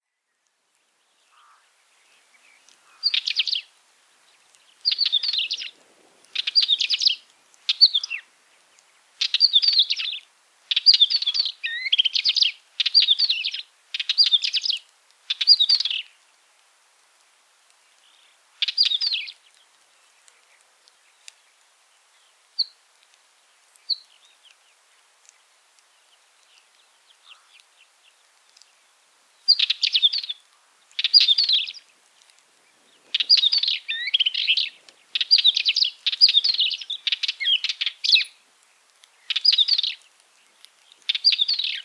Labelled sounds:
Northern Wheatear (Oenanthe oenanthe)
- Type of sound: call, song
- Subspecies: oenanthe
- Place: Intaly, Aqmola province, Kazakhstan
- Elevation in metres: 360
- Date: 2013-05-01 09:30